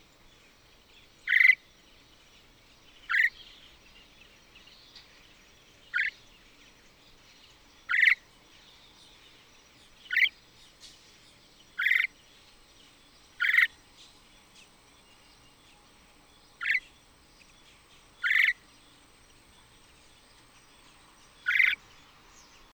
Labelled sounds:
Common Myna (Acridotheres tristis)
- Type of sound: call